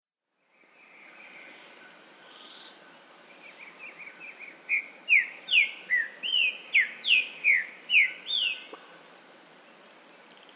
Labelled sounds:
Green-winged Saltator (Saltator similis)
- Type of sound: song
- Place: Reserva Guainumbi, São Luiz do Paraitinga, São Paulo, Brazil
- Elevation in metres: 1000
- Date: 2011-01-05 09:00